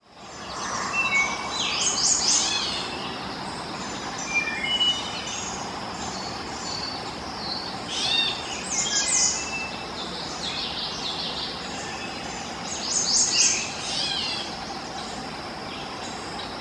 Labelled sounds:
American Redstart (Setophaga ruticilla)
- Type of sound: song
- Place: White Clay Creek Preserve, Chester County, Pennsylvania, United States
- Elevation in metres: 40
- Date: 2016-06-21 07:04